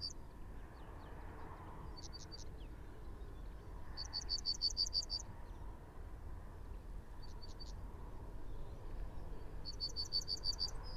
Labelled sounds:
Yellowhammer (Emberiza citrinella)